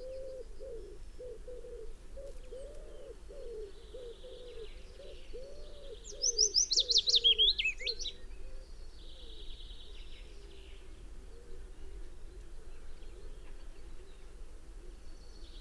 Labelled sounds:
Willow Warbler (Phylloscopus trochilus)
- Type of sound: song